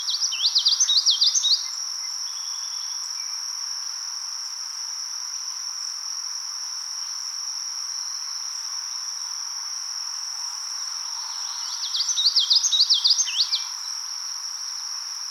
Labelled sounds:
Common Yellowthroat (Geothlypis trichas)
- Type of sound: song